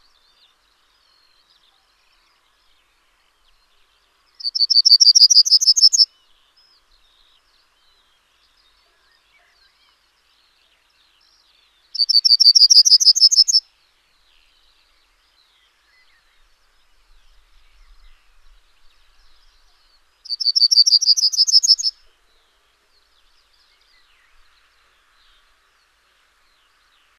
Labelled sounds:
Yellowhammer (Emberiza citrinella)
- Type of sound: song